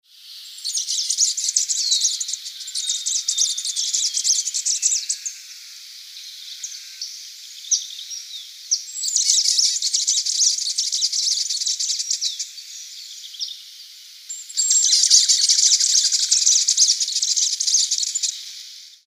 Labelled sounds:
Cinereous Warbling Finch (Microspingus cinereus)
- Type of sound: song
- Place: Estancia 11 de Junio, Bajo Chaco, Paraguay
- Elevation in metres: 11
- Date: 2000-04-29